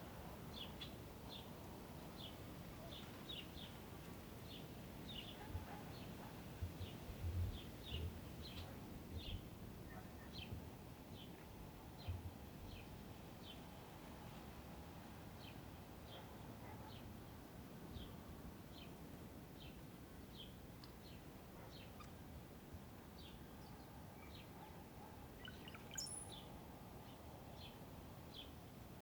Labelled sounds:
Red-winged Blackbird (Agelaius phoeniceus)
- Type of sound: call